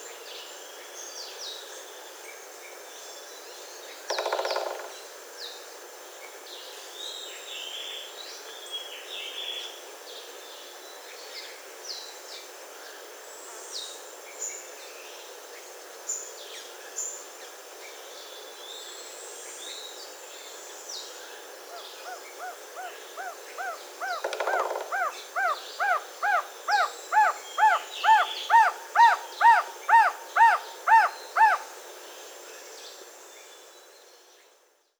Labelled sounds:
Ecuadorian Trogon (Trogon mesurus)
- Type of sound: song